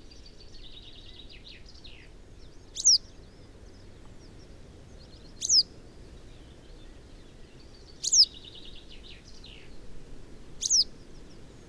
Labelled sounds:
Western Yellow Wagtail (Motacilla flava)
- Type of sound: call